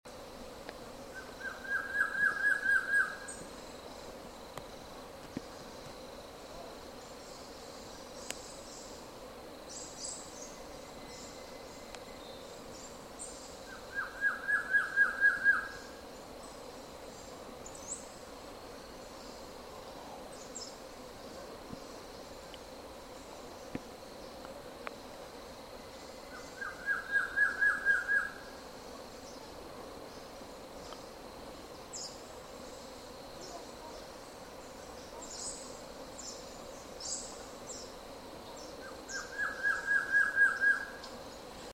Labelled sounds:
Black Pitohui (Melanorectes nigrescens)
- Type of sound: call
- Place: Rondon Ridge, Mount Hagen, Dei District, Western Highlands Province, Papua New Guinea
- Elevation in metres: 1600
- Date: 2014-04-19 10:30
- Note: This was the usual call at Rondon